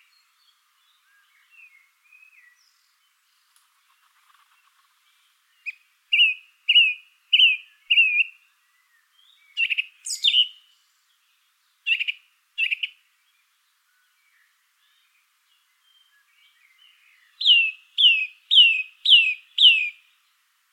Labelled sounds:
Song Thrush (Turdus philomelos)
- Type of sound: song